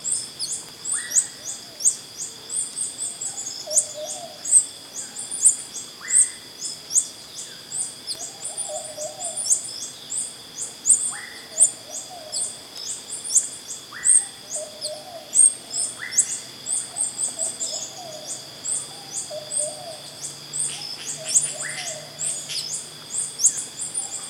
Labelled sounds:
Grey-chinned Hermit (Phaethornis griseogularis)
- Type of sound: song
- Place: Finca Monteverde at Olinda II, Merida, Venezuela
- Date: 2000-07-26 07:00
- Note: ID certainty 80%. (Archiv. tape 112 side B track 13 seq. A)